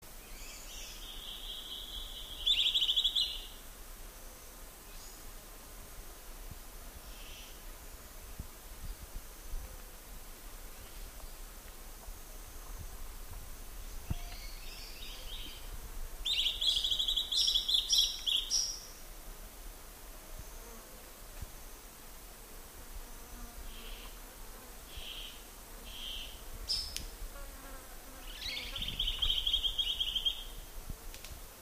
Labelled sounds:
Yellow-throated Flycatcher (Conopias parvus)
- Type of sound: call
- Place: Sabanitas, Inirida, Guainia, Colombia
- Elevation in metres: 90
- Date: 2014-02-03 10:00